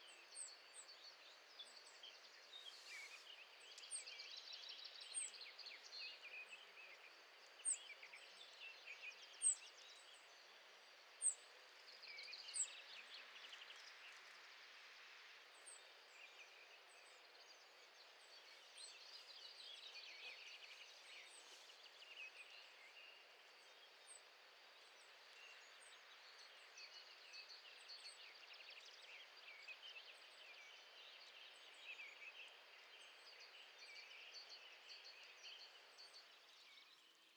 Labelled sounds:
Rock Bunting (Emberiza cia)
- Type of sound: call